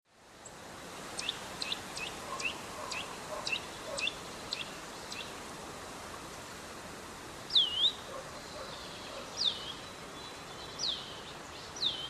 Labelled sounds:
Eurasian Nuthatch (Sitta europaea)
- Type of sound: call
- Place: Parque do Bom Jesus (near Braga), Braga, Braga, Portugal
- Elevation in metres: 400
- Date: 2020-05-26 9:48
- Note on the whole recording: Wind, wind